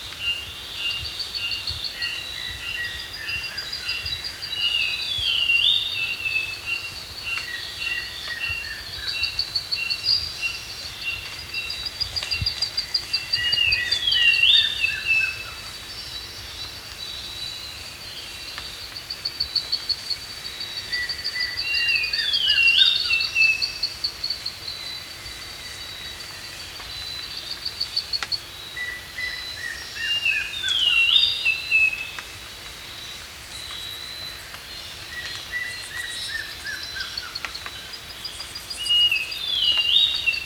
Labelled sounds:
Foothill Schiffornis (Schiffornis aenea)
- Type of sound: song